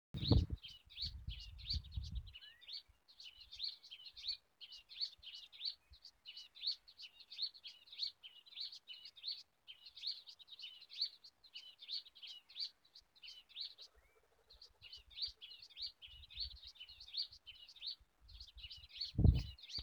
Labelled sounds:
Bronzy Sunbird (Nectarinia kilimensis)
- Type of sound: song
- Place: kwakilusu, oloitoktok, Kenya
- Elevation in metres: 1400
- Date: 2017-07-02 13:40
- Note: a bird feeding on nectar